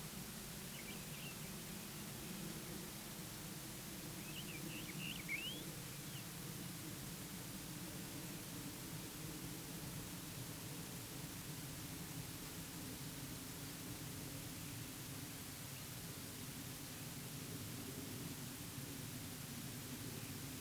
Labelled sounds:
Mistle Thrush (Turdus viscivorus)
- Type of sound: song